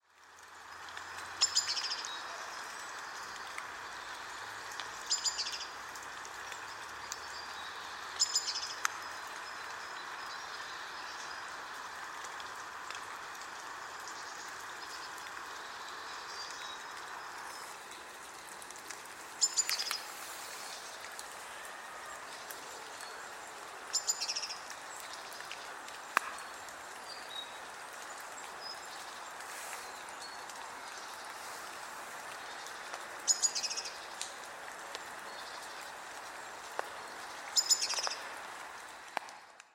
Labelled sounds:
Great Tit (Parus major)
- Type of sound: call
- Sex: male
- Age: adult
- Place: Genneper Parken, Eindhoven, Noord-Brabant, Netherlands
- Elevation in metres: 20
- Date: 2023-01-19 09:30
- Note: Rain